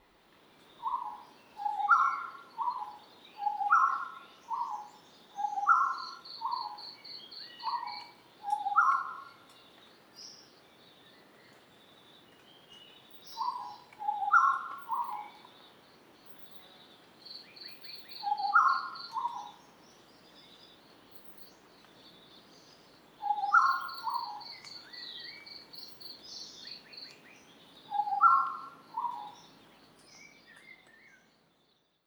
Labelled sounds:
Large Scimitar Babbler (Erythrogenys hypoleucos)
- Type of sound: song
- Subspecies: tickelli
- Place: Phou Phanang (SW slope), Vientiane Prefecture, Laos
- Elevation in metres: 300
- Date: 2020-11-08 06:30